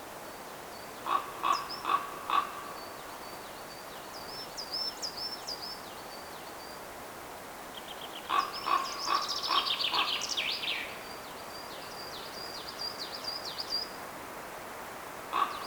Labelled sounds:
Northern Raven (Corvus corax)